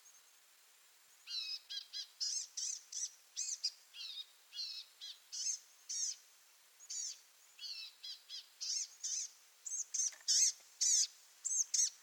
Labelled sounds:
Blue-grey Gnatcatcher (Polioptila caerulea)